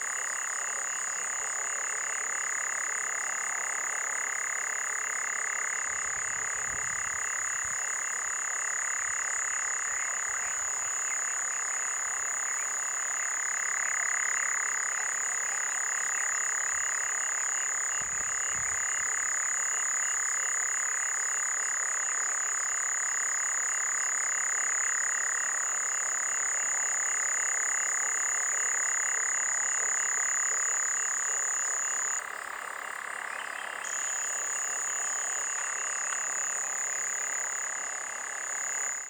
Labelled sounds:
Long-tailed Nightjar (Caprimulgus climacurus)
- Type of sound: song
- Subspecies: climacurus
- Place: Guereo, Thiès, Senegal
- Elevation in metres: 0
- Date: 2017-11-11 19:00